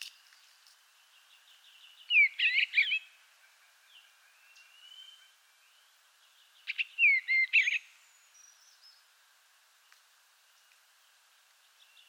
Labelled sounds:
Eastern Bluebird (Sialia sialis)
- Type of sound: song